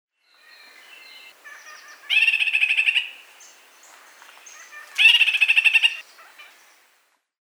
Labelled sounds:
Red-crowned Parakeet (Cyanoramphus novaezelandiae)
- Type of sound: call
- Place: Ulva Island, New Zealand
- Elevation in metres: 50
- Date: 2016-11-11 15:30
- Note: Calls from a group of 4 birds as they perched about about 1-2m up in understory of native forest after foraging on ground. Both loud chatters and quieter conversational vocalizations are given by these birds in this cut